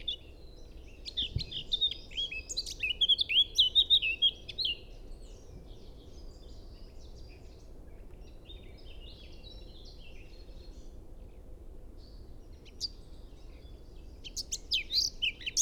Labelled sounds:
Eurasian Blackcap (Sylvia atricapilla)
- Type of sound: song